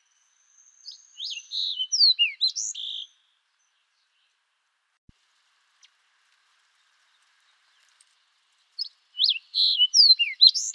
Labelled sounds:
Slate-colored Fox Sparrow (Passerella schistacea)
- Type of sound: song